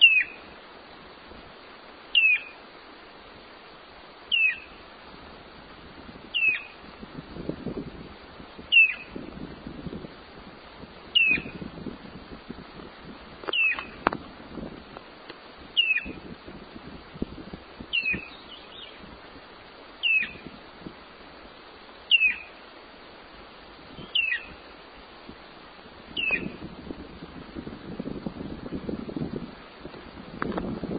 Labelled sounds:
Tawny Antpitta (Grallaria quitensis)
- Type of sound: song